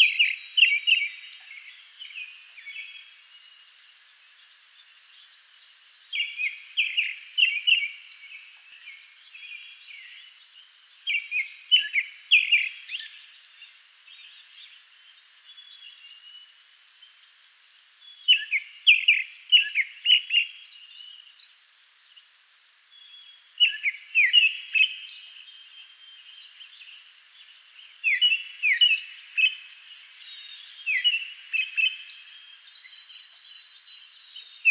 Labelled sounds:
American Robin (Turdus migratorius)
- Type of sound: song